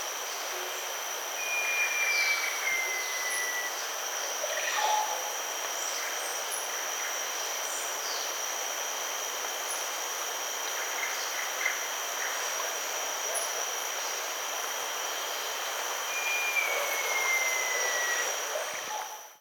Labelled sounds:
Great Jacamar (Jacamerops aureus)
- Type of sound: song
- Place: Reserva Natural La Isla Escondida, Orito, Putumayo, Colombia
- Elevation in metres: 850
- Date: 2020-12-21 15:00